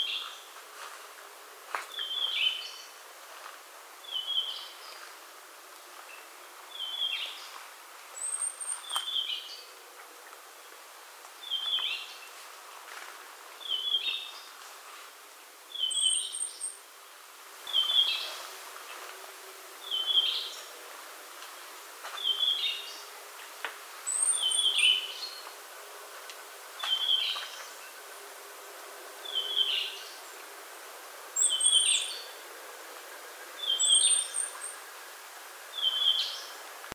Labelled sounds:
Band-tailed Fruiteater (Pipreola intermedia)
- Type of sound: song